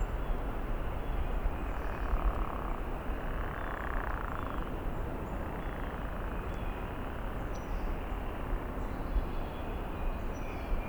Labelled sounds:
Pickerel Frog (Lithobates palustris)
- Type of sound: advertisement call
- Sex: male
- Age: adult
- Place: GWNF, Bealer's Ferry Pond, Page County, Virginia, United States
- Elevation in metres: 200
- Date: 2024-03-28 11:23